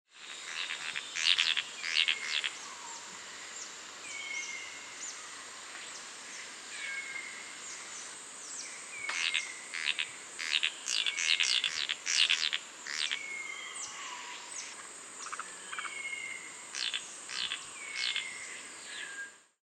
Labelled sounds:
Black-tailed Tityra (Tityra cayana)
- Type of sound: call
- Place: Mozeskreek area, W Suriname, Suriname
- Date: 2014-03-11 11:00